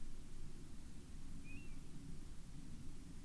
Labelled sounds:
European Golden Plover (Pluvialis apricaria)
- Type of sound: nocturnal flight call
- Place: Great Britain (near Dinnington), South Yorkshire, England, United Kingdom
- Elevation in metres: 110
- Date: 2021-03-06 02:30